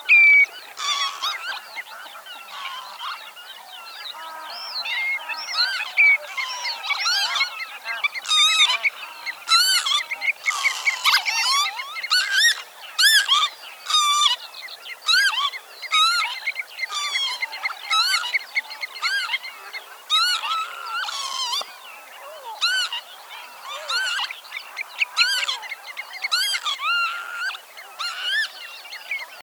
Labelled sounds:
Northern Lapwing (Vanellus vanellus)
- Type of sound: call